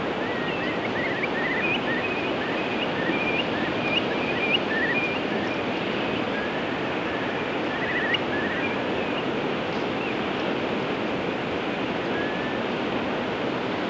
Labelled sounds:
Eurasian Curlew (Numenius arquata)
- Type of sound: call, nocturnal flight call, song
- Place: Île-de-Sein, Finistère, Bretagne, France
- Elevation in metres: 0
- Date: 2021-09-24 01:00